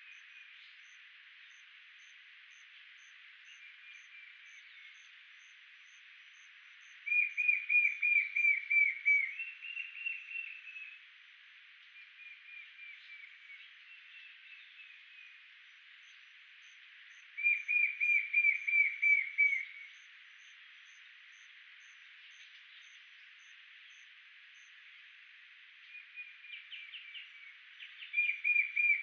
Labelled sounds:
White-shouldered Fire-eye (Pyriglena leucoptera)
- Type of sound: song